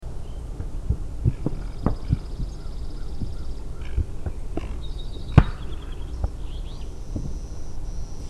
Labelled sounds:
Greater Scaup (Aythya marila)
- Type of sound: call
- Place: Wood Buffalo (near Fort McMurray), Division No. 16, Alberta, Canada
- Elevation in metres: 260
- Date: 2013-06-03 05:00